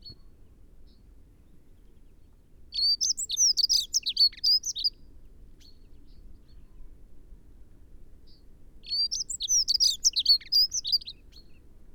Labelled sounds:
Dunnock (Prunella modularis)
- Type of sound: song
- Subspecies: modularis
- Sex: male
- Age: adult
- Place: Ryedale District (near Helperthorpe), North Yorkshire, England, United Kingdom
- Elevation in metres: 80
- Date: 2020-03-30 06:42
- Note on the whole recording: Dunnock song ... dpa 4060s in parabolic to MixPre3 ... not filtered ... background noise ... rain